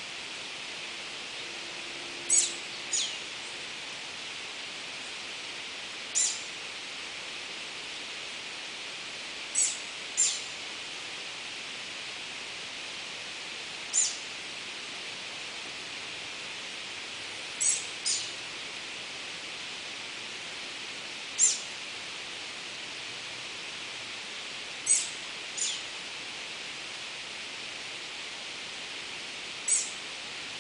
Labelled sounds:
Black-throated Grosbeak (Saltator fuliginosus)
- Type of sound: call